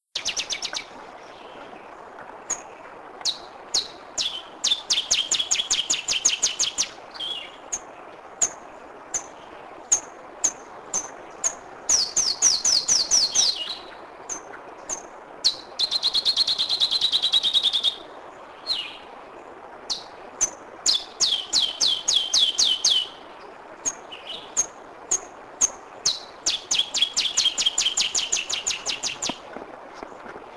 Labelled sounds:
Merida Brushfinch (Atlapetes meridae)
- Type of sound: song
- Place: Azulita area Merida, Venezuela
- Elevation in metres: 2500
- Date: 2009-11-12 06:00